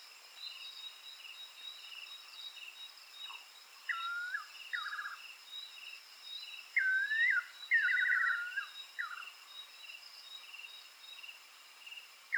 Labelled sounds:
Black-shouldered Nightjar (Caprimulgus nigriscapularis)
- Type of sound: song